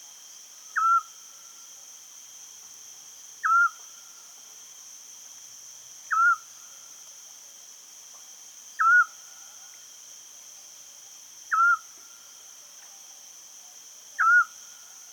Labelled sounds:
Eurasian Scops Owl (Otus scops)
- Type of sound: song